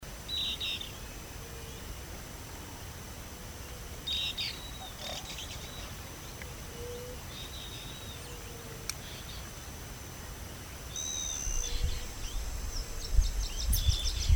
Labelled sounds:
Southern Beardless Tyrannulet (Camptostoma obsoletum)
- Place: Coloso, Sucre, Montes de Maria, Colombia
- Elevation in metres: 300
- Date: 2011-08-08 08:00